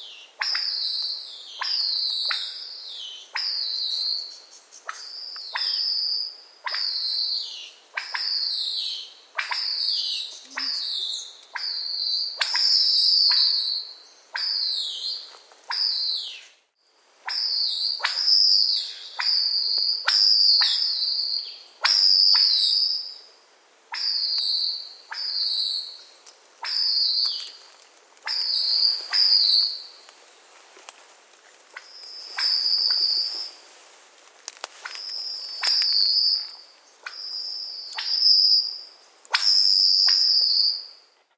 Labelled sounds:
Superb Lyrebird (Menura novaehollandiae)
- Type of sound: song